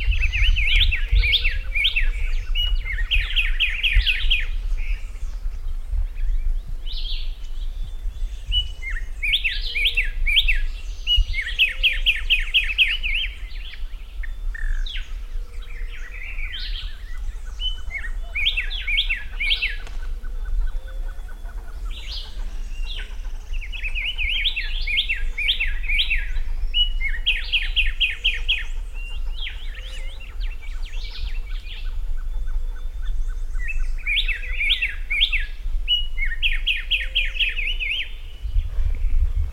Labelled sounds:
Black-striped Sparrow (Arremonops conirostris)
- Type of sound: song